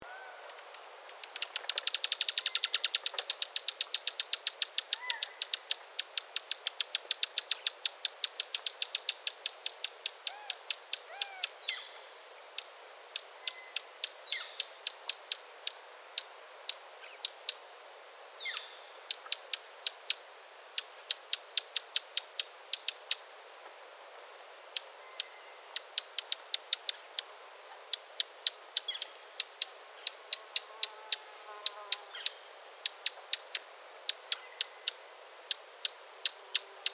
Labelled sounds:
Verdin (Auriparus flaviceps)
- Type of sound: call
- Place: Saguaro National Park, Western Unit, Pima Co., Arizona, United States
- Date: 2008-02-22 15:00